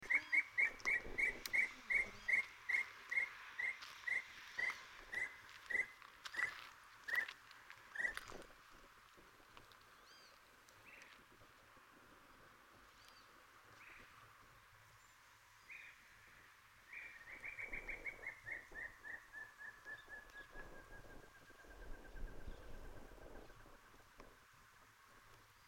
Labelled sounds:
Lesser Ground Cuckoo (Morococcyx erythropygus)
- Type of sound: song
- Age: adult
- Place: Canal Principal, Juchitán de Zaragoza, Oaxaca, Mexico
- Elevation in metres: 70
- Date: 2021-12-18 08:00